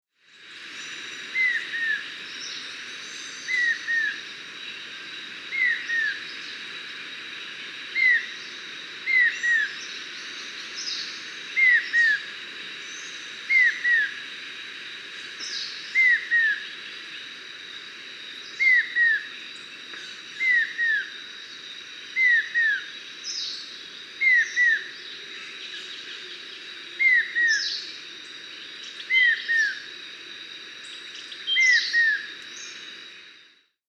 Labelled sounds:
Streak-crowned Antvireo (Dysithamnus striaticeps)
- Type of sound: call
- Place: Las Heliconias Lodge, Alajuela, Costa Rica
- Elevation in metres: 800
- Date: 2010-03-25 09:00